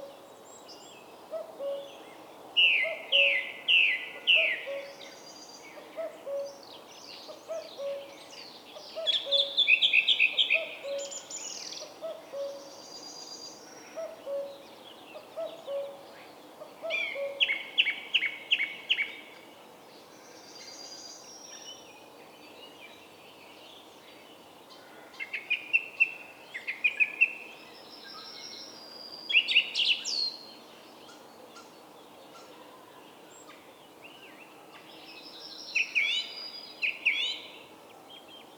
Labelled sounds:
Song Thrush (Turdus philomelos)
- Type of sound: song